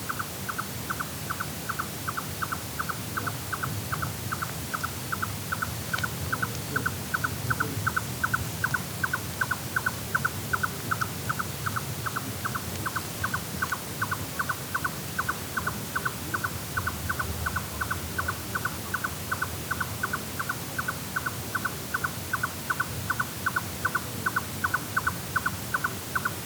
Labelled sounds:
Red-necked Nightjar (Caprimulgus ruficollis)
- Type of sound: song